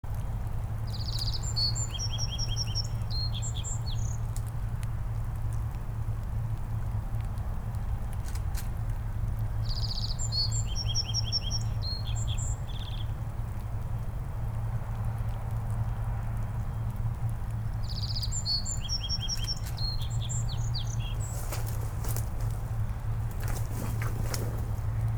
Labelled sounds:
Little Bunting (Emberiza pusilla)
- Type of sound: song
- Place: Noyabrsk, Gorod Noyabr'sk, Yamalo-Nenetskiy, Russian Federation
- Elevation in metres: 90
- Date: 2018-06-01 17:30